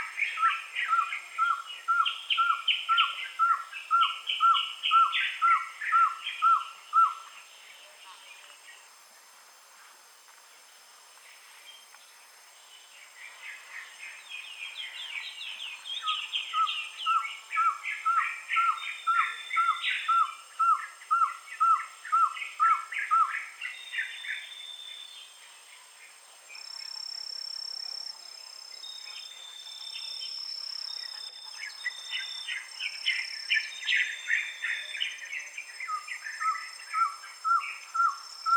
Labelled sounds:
Bar-tailed Trogon (Apaloderma vittatum)
- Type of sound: song